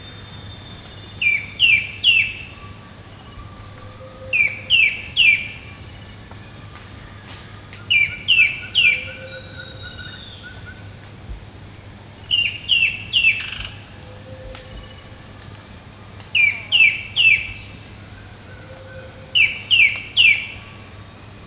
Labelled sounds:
Eastern Woodhaunter (Automolus subulatus)
- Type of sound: song
- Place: Cocha Cashu Biological Station, Manu National Park, Peru
- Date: 2001-09-21
- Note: several bursts with. Habitat: Evergreen lowland forest, Flood plain forest. Ref: CC9A044